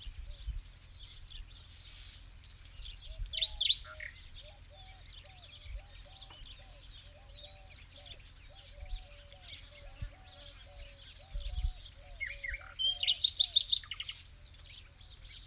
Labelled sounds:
Common Nightingale (Luscinia megarhynchos)
- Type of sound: song